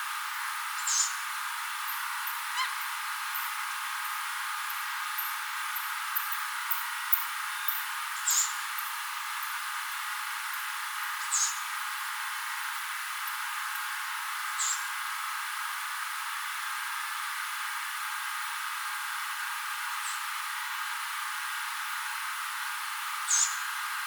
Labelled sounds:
Tawny Owl (Strix aluco)